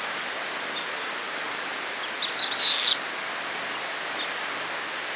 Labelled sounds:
Pallid Swift (Apus pallidus)
- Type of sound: flight call
- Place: Port-Vendres, Pyrénées-Orientales, Occitanie, France
- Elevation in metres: 50
- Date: 2018-05-20 06:30